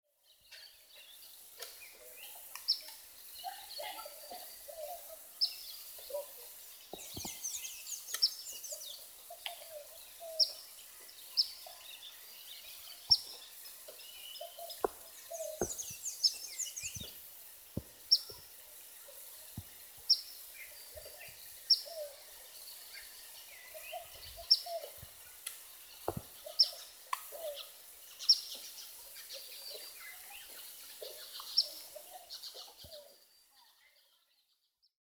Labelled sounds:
Black Phoebe (Sayornis nigricans)
- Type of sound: call
- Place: El Trapiche, San Marcos de Colón, Choluteca, Honduras
- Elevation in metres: 950
- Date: 2014-05-13 16:00